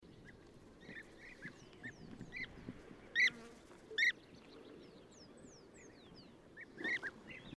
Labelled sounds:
European Bee-eater (Merops apiaster)
- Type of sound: flight call
- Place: Tanomah Tourist Park, Aseer Province, Saudi Arabia
- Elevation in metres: 2300
- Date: 2022-08-18 12:00